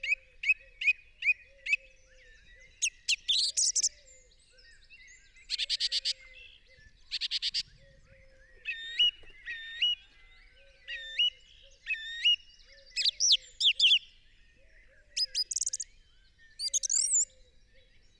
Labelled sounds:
Song Thrush (Turdus philomelos)
- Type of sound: song